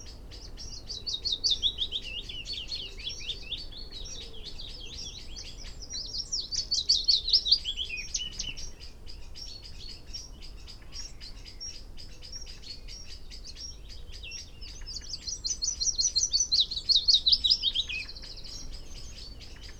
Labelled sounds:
Willow Warbler (Phylloscopus trochilus)
- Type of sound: song